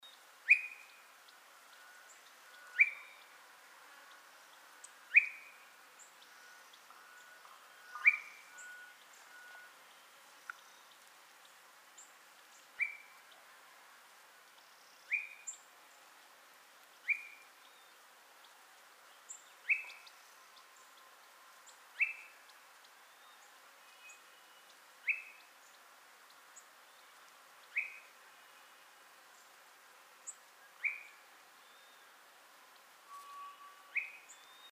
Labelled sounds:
Brown-crested Flycatcher (Myiarchus tyrannulus)
- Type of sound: call
- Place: El Sumidero, Chiapas, Mexico
- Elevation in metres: 800
- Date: 2015-03-21 07:30
- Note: whip call